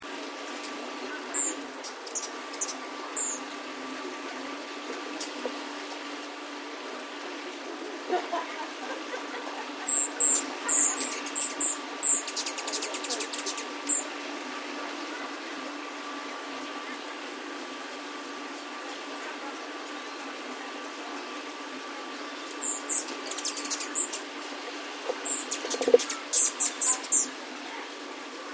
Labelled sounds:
Allen's Hummingbird (Selasphorus sasin)
- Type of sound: call
- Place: Huntington Library and Botanical Gardens, Los Angeles Cty., California, United States
- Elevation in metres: 200
- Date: 2012-06-29 15:35
- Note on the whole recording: Birds sometimes as close as 3m away. Territorial combat and associated twittering. Recorded by the Didner Hall on the grounds, at a flowering exotic tree with large red curvy corolas. Filtered below 150 Hz to reduce wind and ambient street noise